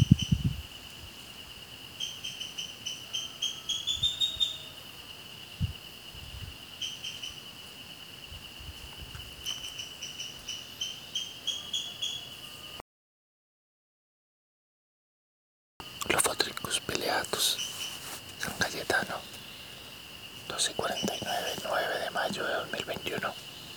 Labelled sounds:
Scale-crested Pygmy Tyrant (Lophotriccus pileatus)
- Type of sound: song